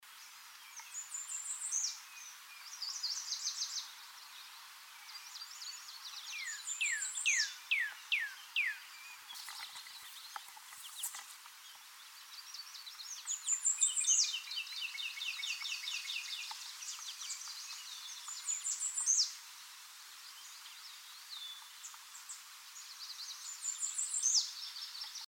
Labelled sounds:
American Redstart (Setophaga ruticilla)
- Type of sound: song
- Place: Cranberry Lake Park, Oakland County, Michigan, United States
- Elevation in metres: 300
- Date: 2016-05-26 09:00